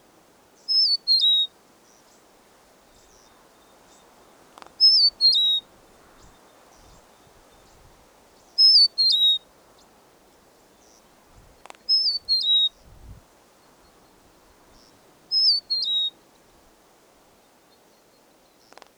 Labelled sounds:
Rufous-naped Lark (Mirafra africana)
- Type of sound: call